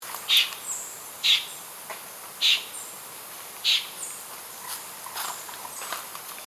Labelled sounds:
Jamaican Tody (Todus todus)
- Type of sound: call
- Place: San San Police Station road, Drapers, Portland Parish, Jamaica
- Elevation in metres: 60
- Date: 2023-02-12 09:30